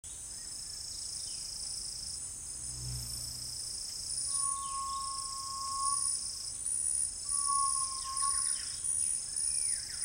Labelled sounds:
White-throated Tinamou (Tinamus guttatus)
- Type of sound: song
- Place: Centro de Investigación y Conservación de Río Los Amigos (CICRA), Peru
- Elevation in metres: 260
- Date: 2018-07-15 17:00